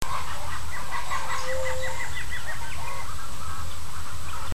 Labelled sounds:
Black-crested Antshrike (Sakesphorus canadensis)
- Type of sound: loudsong
- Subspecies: pulchellus
- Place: La Tapia, San Bernado, Pelaya, Cesar, 08°42’N 73°47’W, Colombia
- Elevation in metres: 150
- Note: Few recordings from this region